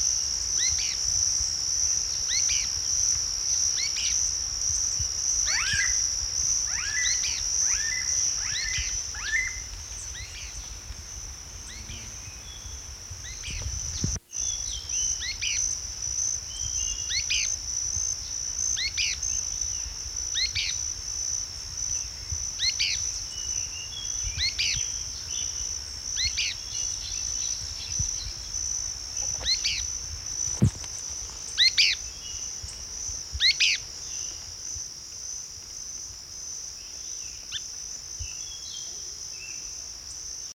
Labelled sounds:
Pale-breasted Spinetail (Synallaxis albescens)
- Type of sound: song